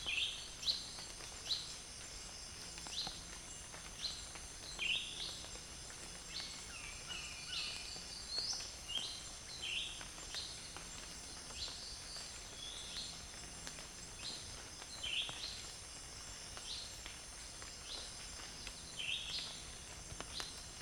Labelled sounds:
Blue-winged Leafbird (Chloropsis moluccensis)
- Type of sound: call
- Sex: male
- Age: adult, juvenile
- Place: Johor, Panti Forest Reserve, Bunker Trail, Malaysia
- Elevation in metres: 40
- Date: 2022-08-21 8:10
- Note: A juvenile (single note) following a male bird. Male was seen feeding the juvenile